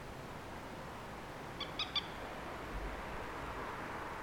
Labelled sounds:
Common Moorhen (Gallinula chloropus)
- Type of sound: nocturnal flight call
- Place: Great Britain (near London), Greater London, England, United Kingdom
- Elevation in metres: 70
- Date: 2021-03-19 21:41